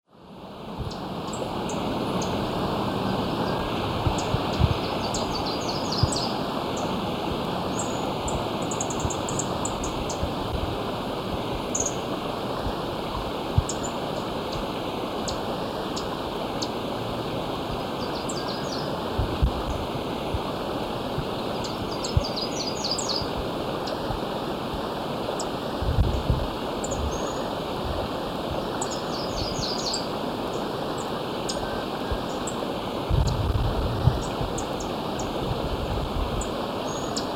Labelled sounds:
Ashy-throated Bush Tanager (Chlorospingus canigularis)
- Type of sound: call, calls
- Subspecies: signatus
- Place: Napo: 10 road km S Baeza, Ecuador
- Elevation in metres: 1810
- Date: 2002-08-04 13:40